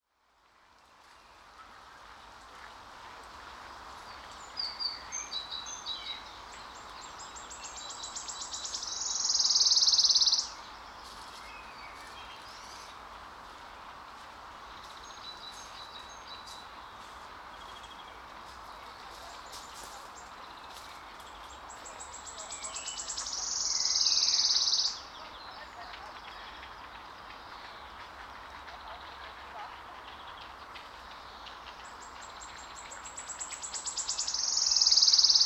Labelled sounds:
Wood Warbler (Phylloscopus sibilatrix)
- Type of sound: song
- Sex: male
- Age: adult
- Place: Solna, Solna Municipality, Stockholm County, Sweden
- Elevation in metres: 40
- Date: 2023-05-27 09:30
- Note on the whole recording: Male singing on breeding territory in urban park